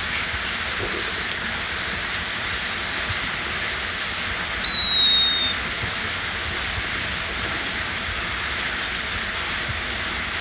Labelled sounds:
Semicollared Puffbird (Malacoptila semicincta)
- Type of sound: call